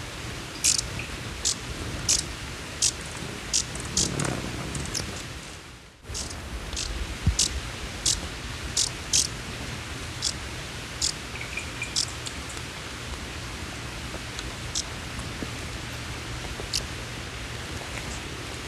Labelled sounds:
Amethyst-throated Sunangel (Heliangelus amethysticollis)
- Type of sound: call at feeder